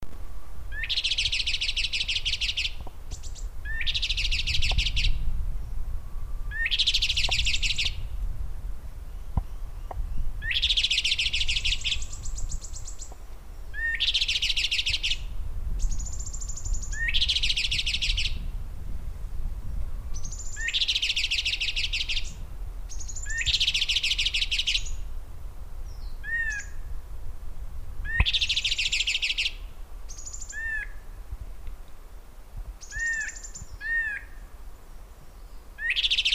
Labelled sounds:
Hoary-throated Barwing (Actinodura nipalensis)
- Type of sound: alarm call, call
- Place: Sengor, Bhutan
- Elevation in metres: 2900
- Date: 2014-04-14 09:00